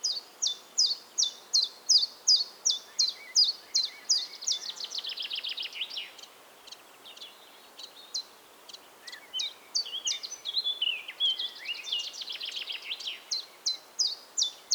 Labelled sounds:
Common Chiffchaff (Phylloscopus collybita)
- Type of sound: song